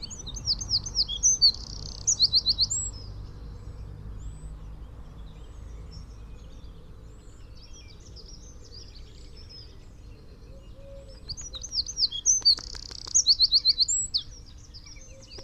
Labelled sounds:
Eurasian Wren (Troglodytes troglodytes)
- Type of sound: song